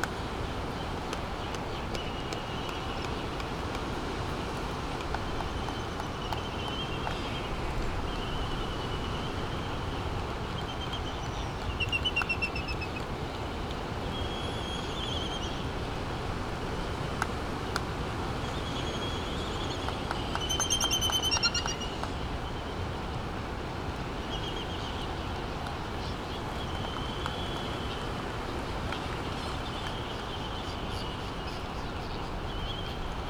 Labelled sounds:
Laysan Albatross (Phoebastria immutabilis)
- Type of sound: display